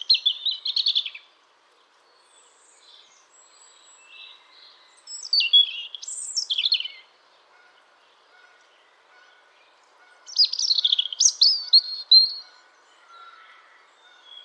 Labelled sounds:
European Robin (Erithacus rubecula)
- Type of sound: song